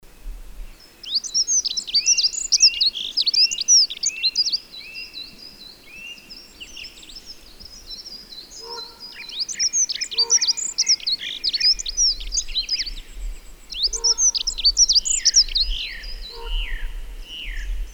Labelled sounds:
Dunnock (Prunella modularis)
- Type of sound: call, song
- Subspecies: modularis
- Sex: male
- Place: Lutowiska, Bieszczady County, Podkarpackie Voivodeship, Poland
- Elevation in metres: 850
- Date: 2011-04-01 9:30
- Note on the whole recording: Second bird in the backround